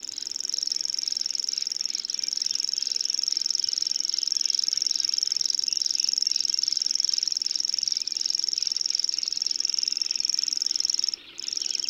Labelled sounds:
Common Grasshopper Warbler (Locustella naevia)
- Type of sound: song
- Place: Enköping Municipality, Uppsala län, Sweden
- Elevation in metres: 0
- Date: 2021-06-06 00:40
- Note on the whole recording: Bird in breeding ground. Recorded with Telinga Parabola